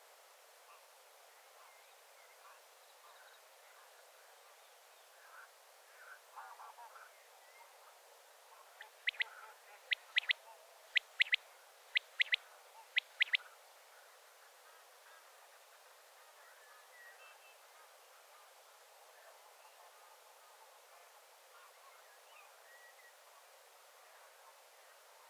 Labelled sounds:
Common Quail (Coturnix coturnix)
- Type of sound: song